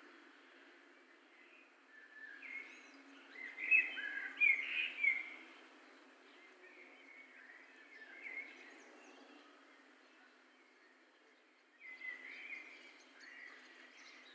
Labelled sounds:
Common Blackbird (Turdus merula)